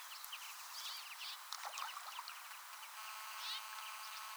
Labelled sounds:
Brambling (Fringilla montifringilla)
- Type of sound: flight call
- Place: Île de Batz, France
- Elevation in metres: 10
- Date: 2023-10-30 09:00
- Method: in the hand